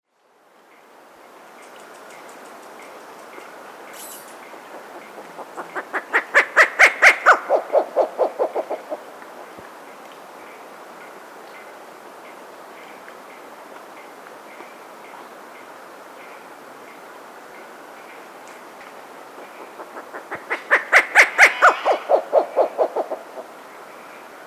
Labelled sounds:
Rufous-legged Owl (Strix rufipes)
- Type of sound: song
- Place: PN Puyehue-Aguas Calientes, X Region, Chile
- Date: 1999-11-11